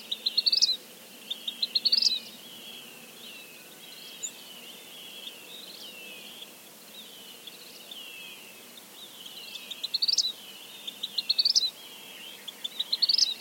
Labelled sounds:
Vermilion Flycatcher (Pyrocephalus obscurus)
- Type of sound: song